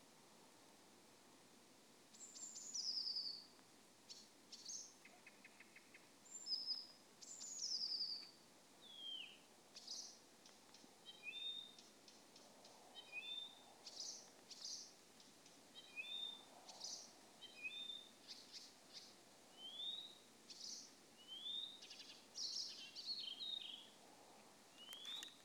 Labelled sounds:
Blyth's Reed Warbler (Acrocephalus dumetorum)
- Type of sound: song